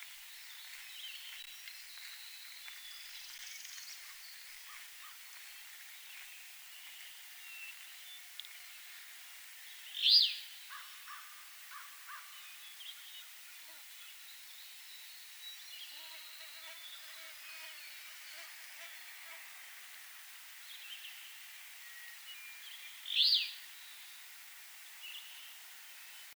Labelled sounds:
Alder Flycatcher (Empidonax alnorum)